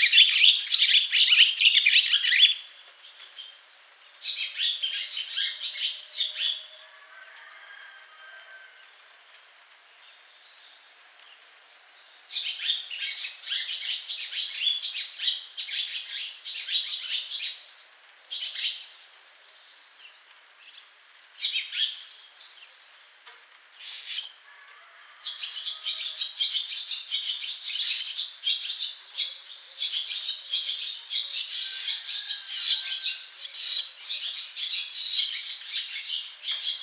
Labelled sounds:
Barn Swallow (Hirundo rustica)
- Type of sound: song